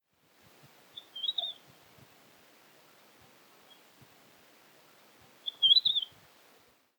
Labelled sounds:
Large-billed Lark (Galerida magnirostris)
- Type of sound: call
- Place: Oorlogskloof Nature Reserve, Northern Cape, South Africa
- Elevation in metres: 700
- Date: 2017-09-10 14:21
- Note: Bird calling from on top of low rocky outcrop, roughly 150mts from recorder in Oorlogskloof Nature Reserve. Recorded with Cell Phone. Amplification Peak -3.0dB, Noise Reduction 12dB, High Pass Filter 300hz 12dB